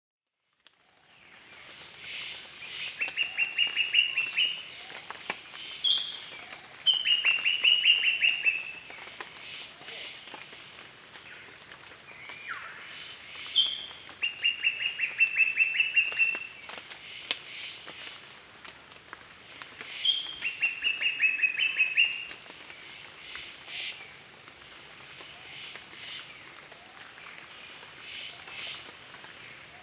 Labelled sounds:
White-throated Treecreeper (Cormobates leucophaea)
- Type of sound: call
- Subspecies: minor
- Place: Butchers Creek, Tablelands Regional, Queensland, Australia
- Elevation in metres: 650
- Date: 2020-01-16 17:00